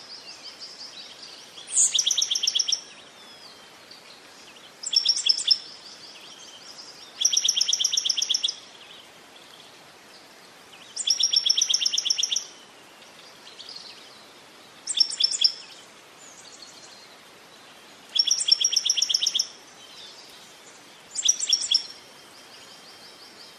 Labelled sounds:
Tumbes Sparrow (Rhynchospiza stolzmanni)
- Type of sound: song